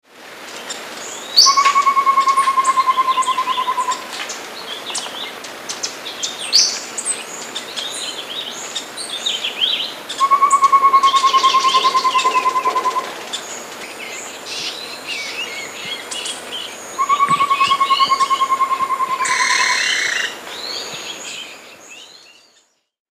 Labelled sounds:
Amazonian Pygmy Owl (Glaucidium hardyi)
- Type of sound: song
- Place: Cristalino Jungle Lodge, MT, Brazil
- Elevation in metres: 260
- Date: 2012-06-05 16:00
- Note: mobbing calls of a flock